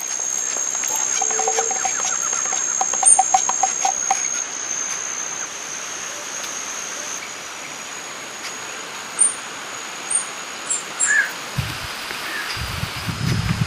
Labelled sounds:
Black-crowned Tityra (Tityra inquisitor)
- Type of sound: song
- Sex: female
- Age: adult
- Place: Goiânia, Goiás, Fazenda Lageado, Brazil
- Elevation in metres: 900
- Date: 2021-06-03 10:39